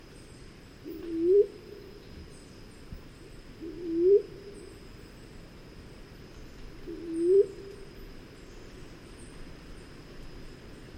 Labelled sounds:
Red-eared Fruit Dove (Ptilinopus fischeri)
- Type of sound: song
- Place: Gunung Ambang, Sulawesi, Indonesia
- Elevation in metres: 1300
- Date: 2017-08-02 16:00